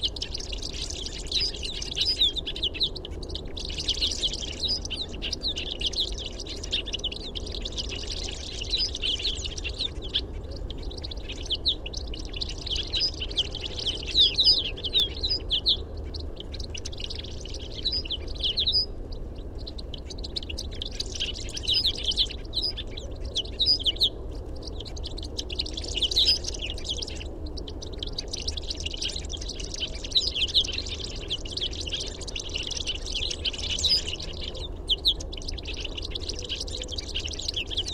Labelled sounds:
Elegant Euphonia (Chlorophonia elegantissima)
- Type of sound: song